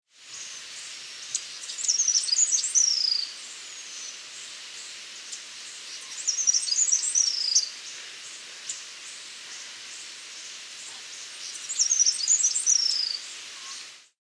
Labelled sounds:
Ochraceous Wren (Troglodytes ochraceus)
- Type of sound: song
- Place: Mirador de Quetzales, km70 Cerro de la Muerte, San José, Costa Rica
- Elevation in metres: 2750
- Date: 2010-03-18 07:20